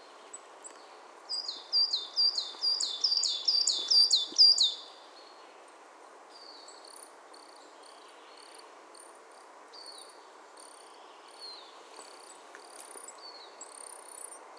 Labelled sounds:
Coal Tit (Periparus ater)